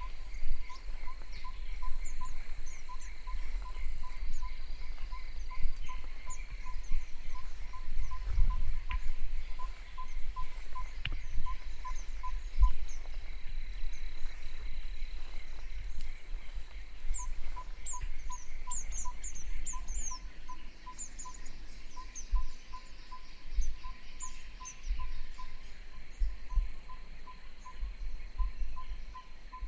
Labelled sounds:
Black-crowned Waxbill (Estrilda nonnula)
- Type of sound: call
- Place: Kahuzi-Biega National Park, Mount Bugulumiza, Congo (Democratic Republic)
- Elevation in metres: 2350
- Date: 2012-04-23
- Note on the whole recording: Natural vocalization of flock feeding by the roadside. Loudest when the group flushes at ~0:33. Seen